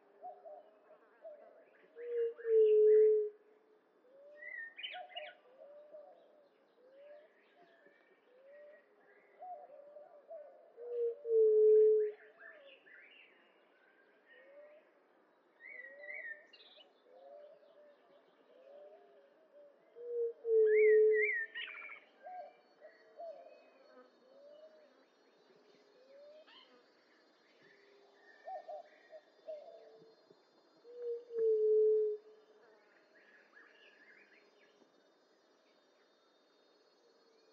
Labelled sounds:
White-tipped Dove (Leptotila verreauxi)
- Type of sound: song